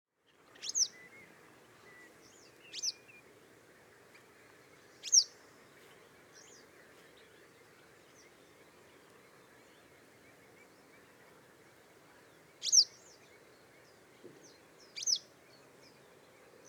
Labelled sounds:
Western Yellow Wagtail (Motacilla flava)
- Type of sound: call
- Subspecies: flava
- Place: Saint-Froult, Charente-Maritime, Nouvelle-Aquitaine, France
- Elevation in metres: 0
- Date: 2024-04-06 16:35